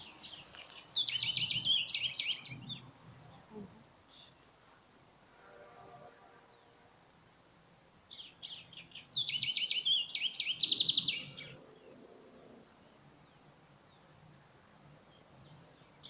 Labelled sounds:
House Wren (Troglodytes aedon)
- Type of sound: song
- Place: Saboya, Boyacá, Colombia
- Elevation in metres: 2500
- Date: 2017-01-08 14:07